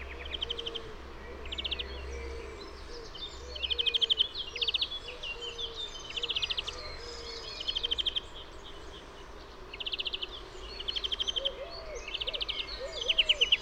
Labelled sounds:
European Greenfinch (Chloris chloris)
- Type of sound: song